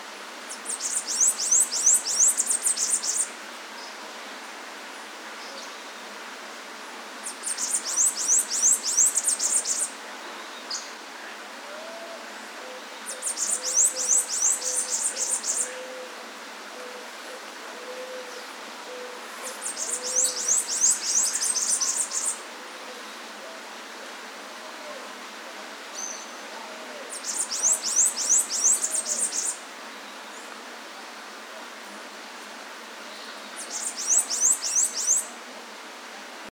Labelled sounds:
Bananaquit (Coereba flaveola)
- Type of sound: song